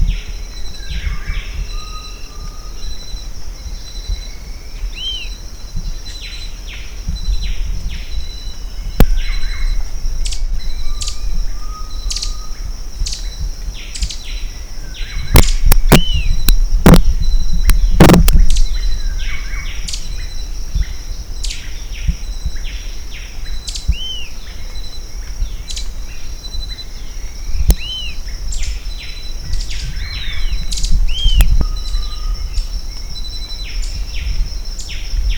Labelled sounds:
Black-throated Antbird (Myrmophylax atrothorax)